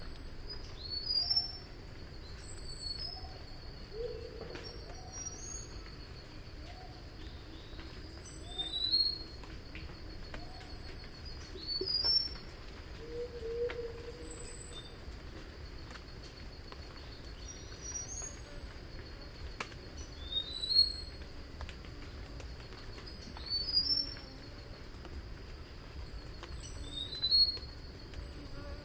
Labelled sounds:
Mountain Tailorbird (Phyllergates cucullatus)
- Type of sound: song
- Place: Tomohon Timur, Kota Tomohon, Sulawesi Utara, Indonesia
- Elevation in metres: 1200
- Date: 2017-07-31 06:30